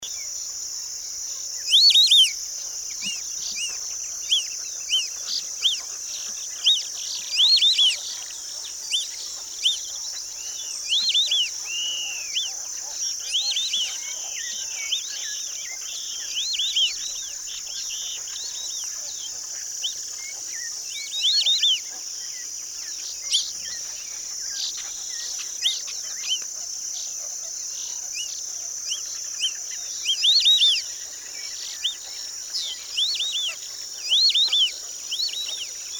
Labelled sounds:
White-faced Whistling Duck (Dendrocygna viduata)
- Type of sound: flight call
- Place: Reserva Ecológica de Guapiaçu, RJ, Brazil
- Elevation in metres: 40
- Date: 2006-11-02 17:04
- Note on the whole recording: At first a pair and then a single bird circling over wetland